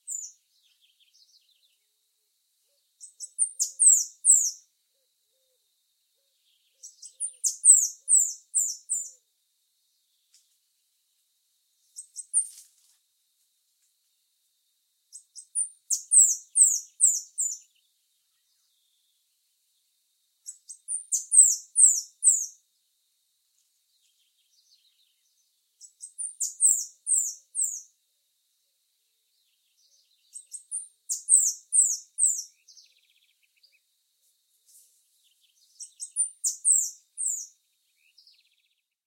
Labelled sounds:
Saffron-billed Sparrow (Arremon flavirostris)
- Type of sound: song